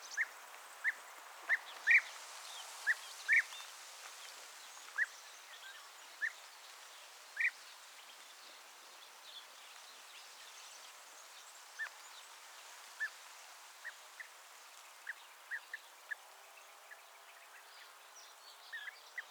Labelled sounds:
European Bee-eater (Merops apiaster)
- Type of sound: flight call
- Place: Boujan-sur-Libron, Hérault, Occitanie, France
- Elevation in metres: 60
- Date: 2022-05-14 11:30